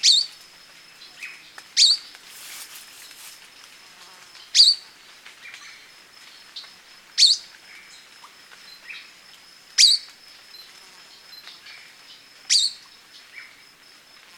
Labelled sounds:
Restinga Tyrannulet (Phylloscartes kronei)
- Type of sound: call